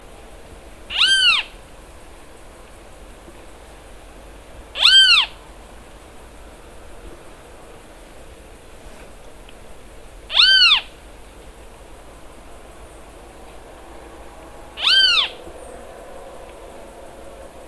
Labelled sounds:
Great Kiskadee (Pitangus sulphuratus)
- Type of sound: call
- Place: Panga Research Station, Minas Gerais, Brazil
- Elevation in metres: 700
- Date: 2011-05-16 15:15